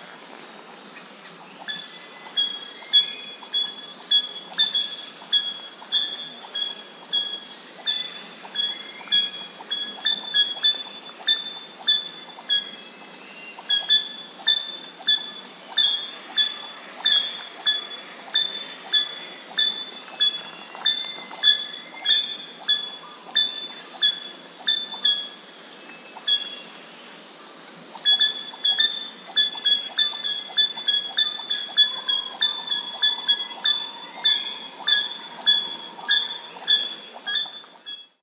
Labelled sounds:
Chestnut Wattle-eye (Platysteira castanea)